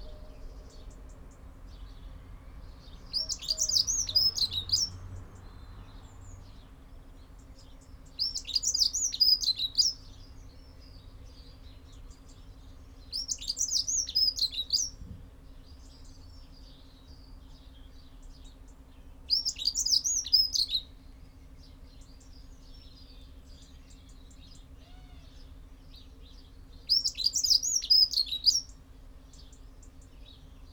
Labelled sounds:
Dunnock (Prunella modularis)
- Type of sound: song